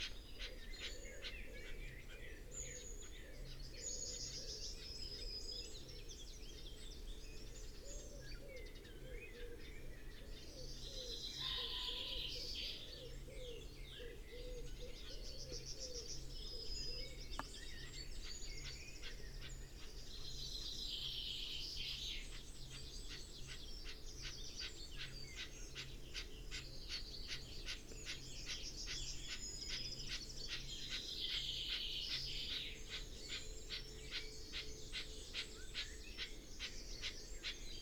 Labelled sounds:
Red-legged Partridge (Alectoris rufa)
- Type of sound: call
- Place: Ryedale District (near West Lutton), North Yorkshire, England, United Kingdom
- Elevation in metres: 100
- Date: 2017-06-20 07:12
- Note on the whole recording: Red-legged partridge ... not filtered ... parabolic ... background noise